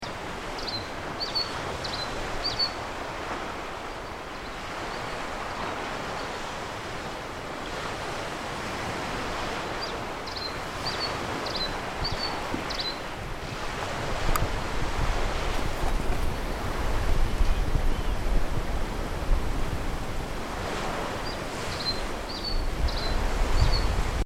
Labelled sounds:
Patagonian Sierra Finch (Phrygilus patagonicus)
- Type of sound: song
- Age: adult
- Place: PN Tierra del Fuego, Tierra del Fuego, Argentina
- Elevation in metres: 10
- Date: 2012-01-19 12:00
- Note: Recorded on walking trail along Beagle Channel - waves and wind in background. Recorded with Zoom H2 digital recorder in .wav format; later normalized in aiff format then converted to mp3